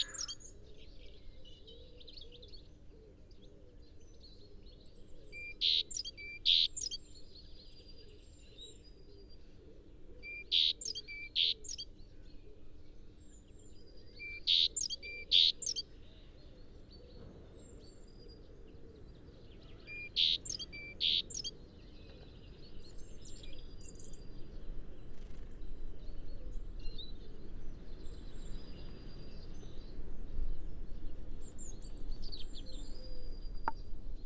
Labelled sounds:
Great Tit (Parus major)
- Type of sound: call